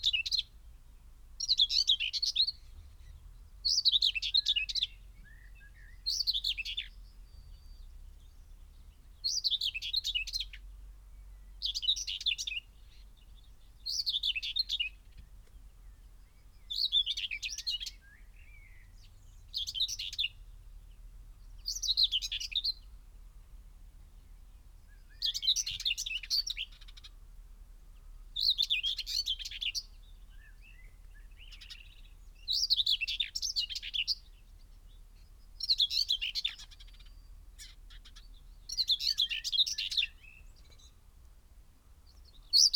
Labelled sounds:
Common Whitethroat (Curruca communis)
- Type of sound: song